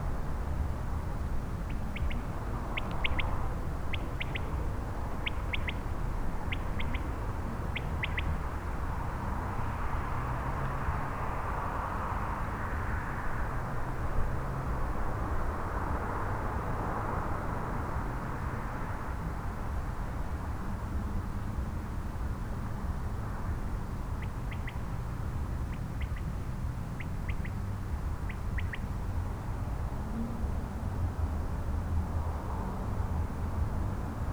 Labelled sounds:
Common Quail (Coturnix coturnix)